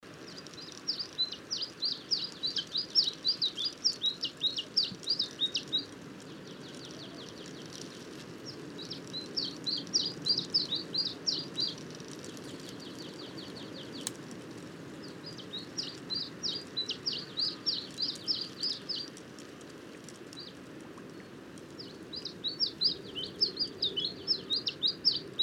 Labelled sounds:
Common Chiffchaff (Phylloscopus collybita)
- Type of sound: song
- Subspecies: tristis
- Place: Kocsu, Kazakhstan
- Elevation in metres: 228
- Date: 2011-04-08 13:56